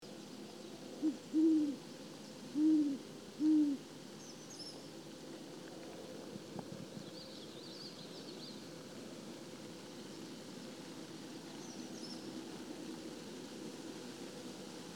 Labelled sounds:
Great Horned Owl (Bubo virginianus)
- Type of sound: song
- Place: Glacial Lakes State Park, Pope County, Minnesota, United States
- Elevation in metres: 380
- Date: 2018-07-24 05:00
- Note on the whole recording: Recorded from inside tent before sunrise, as evidenced by some tent rustling and stomach rumbling